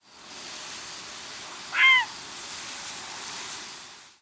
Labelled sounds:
Grey Heron (Ardea cinerea)
- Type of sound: flight call
- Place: Villeneuve-lès-Maguelone, Hérault, Occitanie, France
- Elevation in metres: 0
- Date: 2020-06-10 21:00